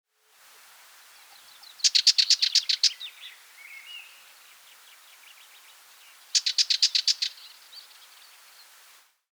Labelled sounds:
Sardinian Warbler (Curruca melanocephala)
- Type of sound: call
- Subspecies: melanocephala
- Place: Parque Natural Sierra de Andujar, Spain
- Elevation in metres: 550
- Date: 2014-04-05 7:00